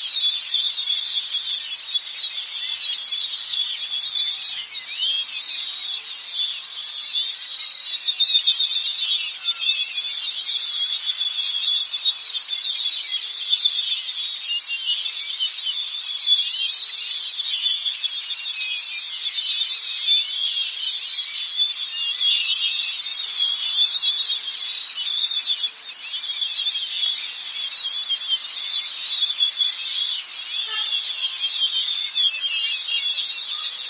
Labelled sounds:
Yellow-hooded Blackbird (Chrysomus icterocephalus)